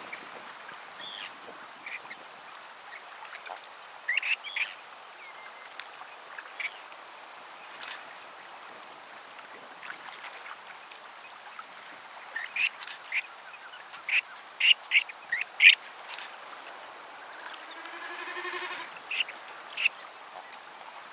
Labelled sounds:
Purple Sandpiper (Calidris maritima)